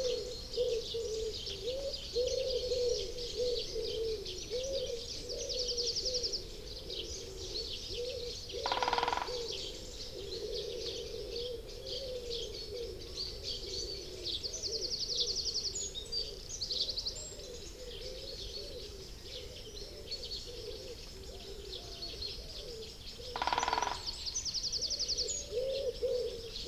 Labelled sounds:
Great Spotted Woodpecker (Dendrocopos major)
- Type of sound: drumming